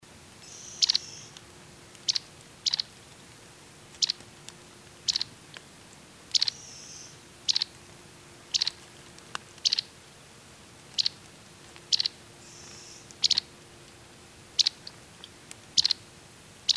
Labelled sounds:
White-throated Tyrannulet (Mecocerculus leucophrys)
- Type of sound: dawn song
- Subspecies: montensis
- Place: Cesar/Magdalena: 6.6 km NNW Nabusimake, Sierra Nevada de Santa Marta (10.617, -73.617), Colombia
- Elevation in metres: 3000
- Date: 2007-02-20 06:00
- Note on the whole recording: Riparian scrub above treeline. Krabbe (2008) cut 1. Tape reference: A 4-77